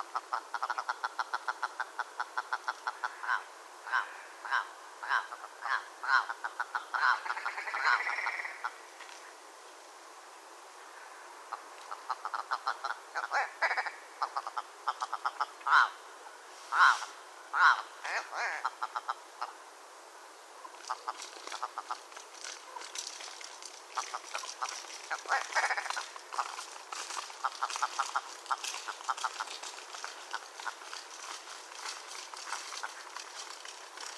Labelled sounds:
Willow Ptarmigan (Lagopus lagopus)